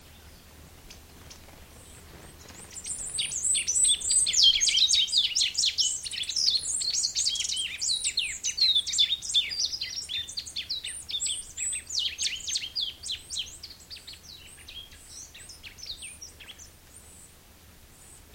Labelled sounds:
Pale-naped Brushfinch (Atlapetes pallidinucha)
- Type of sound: song
- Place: PNN Chingaza, sector Palacio, Colombia
- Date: 2005-07-07 8:05